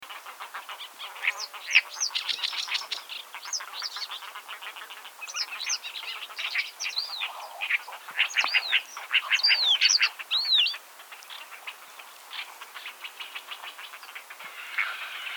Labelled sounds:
Paddyfield Warbler (Acrocephalus agricola)
- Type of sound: song
- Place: Elsen Tasarkhai wetland, Tariat, Arkhangai, Mongolia
- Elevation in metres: 2100
- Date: 2017-06-02 06:34